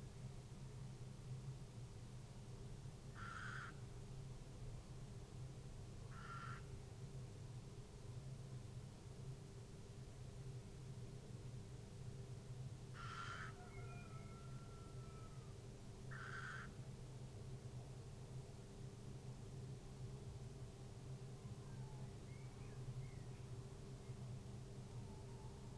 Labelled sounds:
Little Owl (Athene noctua)
- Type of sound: call